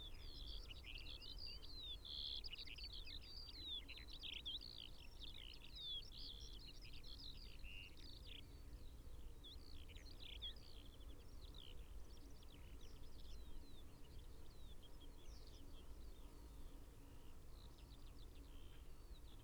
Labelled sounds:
Eurasian Skylark (Alauda arvensis)
- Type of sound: song